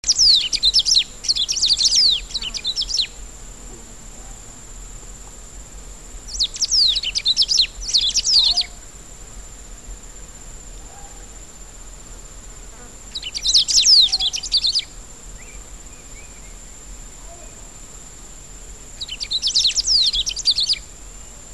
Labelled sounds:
Black-throated Saltator (Saltatricula atricollis)
- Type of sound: song
- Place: Aguará Ñu, Canindeyú, Paraguay
- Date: 1997-01-08